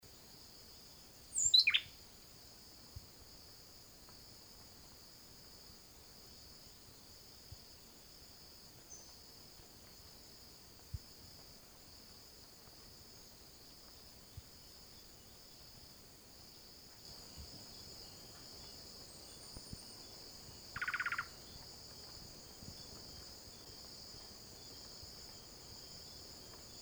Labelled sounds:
Bay Wren (Cantorchilus nigricapillus)
- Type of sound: song
- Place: 20km NNE Pedro Vicente Maldonado, Imbabura, Ecuador
- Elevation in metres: 500
- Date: 1997-07-14 06:00
- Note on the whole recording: Single bird singing naturally, unseen from tangled edge vegetation, about 1-2m up